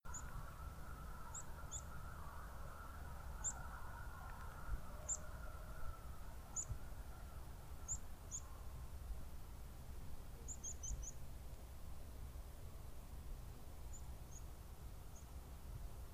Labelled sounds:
Meadow Pipit (Anthus pratensis)
- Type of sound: flight call
- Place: Gmina Koniecpol, częstochowski, Śląskie, Poland
- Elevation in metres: 240
- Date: 2020-10-23 13:00